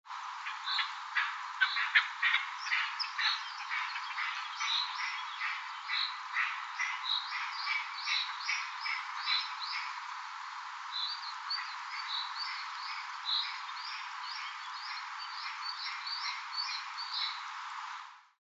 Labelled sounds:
Eastern Imperial Eagle (Aquila heliaca)
- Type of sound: flight call
- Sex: female, male
- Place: Košický kraj, Slovakia
- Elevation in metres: 200
- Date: 2019-04-17 12:00
- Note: Male and female drive away the Booted Eagle very strong wind